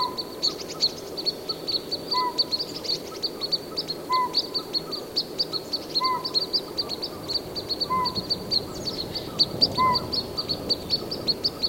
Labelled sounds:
Northern Pygmy Owl (Glaucidium californicum)
- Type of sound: call